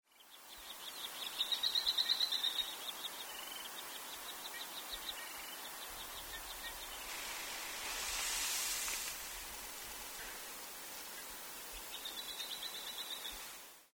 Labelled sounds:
Scale-throated Earthcreeper (Upucerthia dumetaria)
- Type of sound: song
- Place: Farellones-Valle Nevado Road, Chile
- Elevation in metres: 2400
- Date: 2007-11-01 09:00